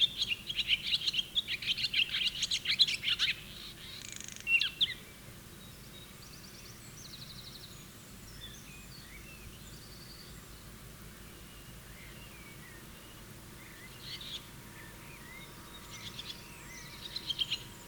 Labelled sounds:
Barn Swallow (Hirundo rustica)
- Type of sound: song